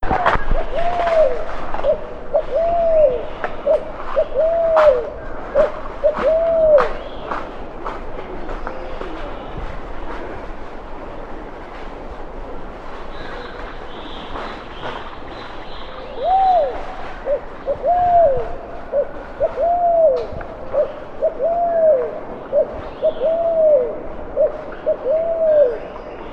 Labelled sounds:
Pale-vented Pigeon (Patagioenas cayennensis)
- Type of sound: call
- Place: Isla Coiba, Panama
- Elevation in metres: 0